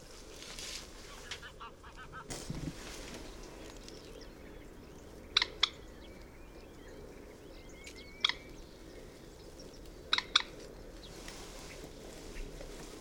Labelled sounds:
Common Moorhen (Gallinula chloropus)
- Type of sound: alarm call
- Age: adult
- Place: Kölja våtmark, Trensum, Blekinge län, Sweden
- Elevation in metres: 10
- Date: 2020-04-06 10:00